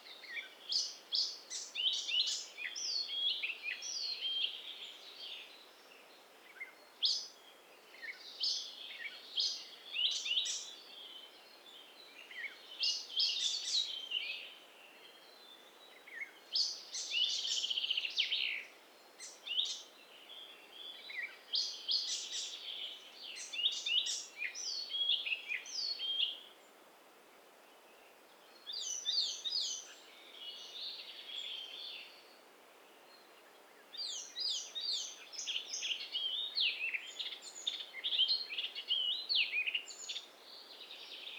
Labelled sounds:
Icterine Warbler (Hippolais icterina)
- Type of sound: song